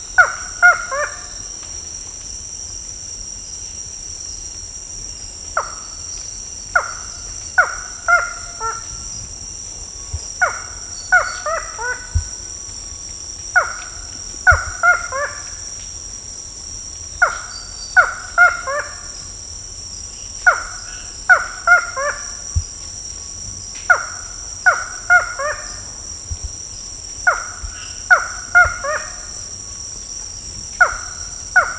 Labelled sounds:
Cryptic Forest Falcon (Micrastur mintoni)
- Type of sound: song